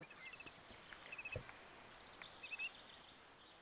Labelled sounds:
Terek Sandpiper (Xenus cinereus)
- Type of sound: flight call
- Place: Poretskiy rayon, Chuvashia, Russian Federation
- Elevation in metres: 70
- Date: 2013-06-09 15:00